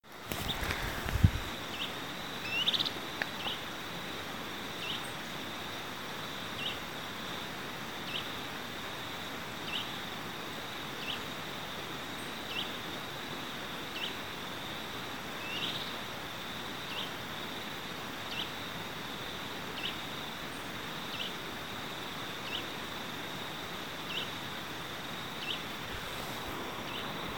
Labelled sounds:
Olive-chested Flycatcher (Myiophobus cryptoxanthus)
- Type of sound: call, song
- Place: Quebrada de los Monos, S of Bellavista, Chinchipe, Provincia de Zamora Chinchipe, Ecuador
- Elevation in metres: 1100
- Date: 2019-07-05 14:30
- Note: Olive-chested Flycatcher song in foreground, unknown possibly alternated call of same species in background